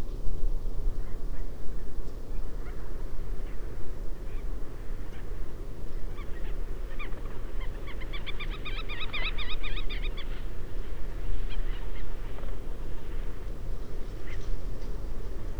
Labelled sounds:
Red Knot (Calidris canutus)
- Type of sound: call, flight call
- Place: Rosslare Harbour, Wexford, County Wexford, Ireland
- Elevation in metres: 20
- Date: 2023-04-26 01:00